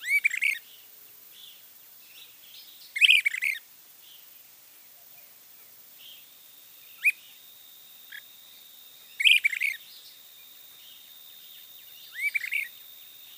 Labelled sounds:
Brown-crested Flycatcher (Myiarchus tyrannulus)
- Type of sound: dawn song